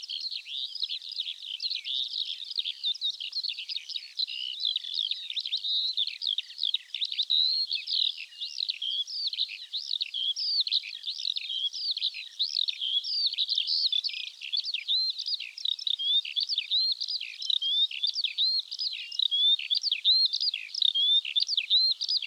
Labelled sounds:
Eurasian Skylark (Alauda arvensis)
- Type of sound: song